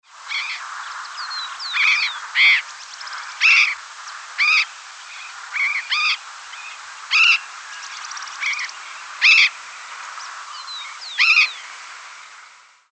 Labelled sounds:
Burrowing Parrot (Cyanoliseus patagonus)
- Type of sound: call
- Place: Puerto Madryn, Chubut, Argentina
- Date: 2003-11-29